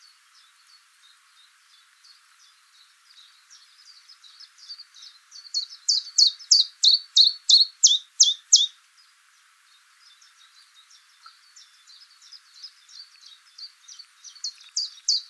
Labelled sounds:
Common Chiffchaff (Phylloscopus collybita)
- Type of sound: song